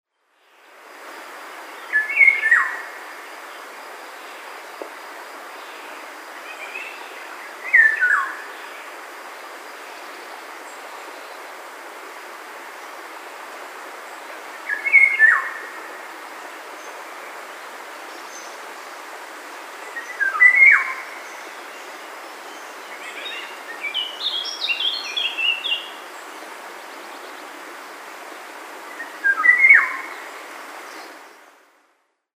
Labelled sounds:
Eurasian Golden Oriole (Oriolus oriolus)
- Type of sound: song
- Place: Nocito, Nueno, Spain
- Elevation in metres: 975
- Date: 2012-07-16 9:00